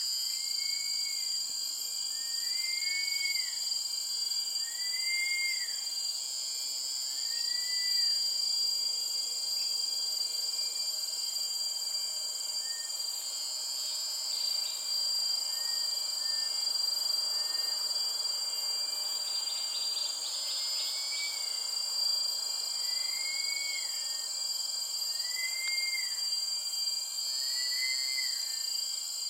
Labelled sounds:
Crested Partridge (Rollulus rouloul)
- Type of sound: call
- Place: Mersing (near Kahang), Johor, Malaysia
- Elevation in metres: 260
- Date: 2023-04-30 11:39